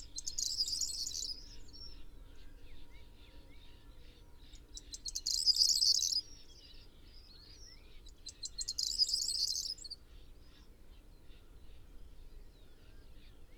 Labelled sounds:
Corn Bunting (Emberiza calandra)
- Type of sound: song